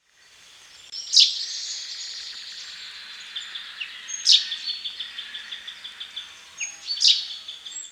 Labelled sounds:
Common Chaffinch (Fringilla coelebs)
- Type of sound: call
- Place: Serranía de Ronda (near Parauta), Málaga, Andalucía, Spain
- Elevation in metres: 1200
- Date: 2016-03-20 08:30